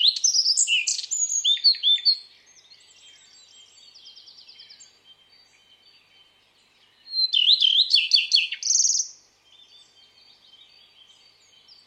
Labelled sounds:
Common Redstart (Phoenicurus phoenicurus)